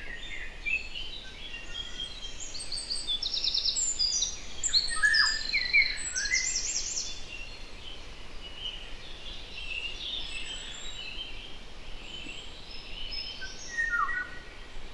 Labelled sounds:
Eurasian Golden Oriole (Oriolus oriolus)
- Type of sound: song